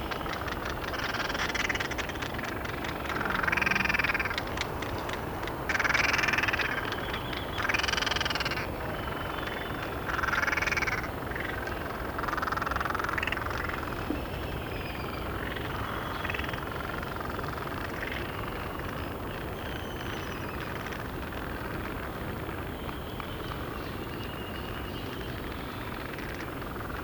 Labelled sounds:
Black Noddy (Anous minutus)
- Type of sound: call